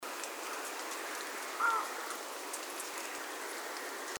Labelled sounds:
Eurasian Bittern (Botaurus stellaris)
- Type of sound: call, flight call, nocturnal flight call
- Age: adult
- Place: Mortel, Mook en Middelaar, Limburg, Netherlands
- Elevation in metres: 20
- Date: 2020-05-03 22:15
- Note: Night recording. I think it's a bit high in tone